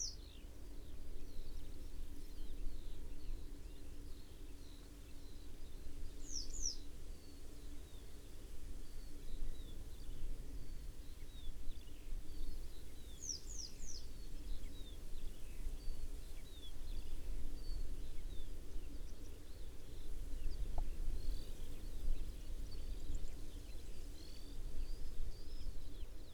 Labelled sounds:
Western Yellow Wagtail (Motacilla flava)
- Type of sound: call, flight call
- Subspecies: flavissima
- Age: adult
- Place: Ryedale District (near West Lutton), North Yorkshire, England, United Kingdom
- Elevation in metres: 120
- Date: 2021-06-03 06:55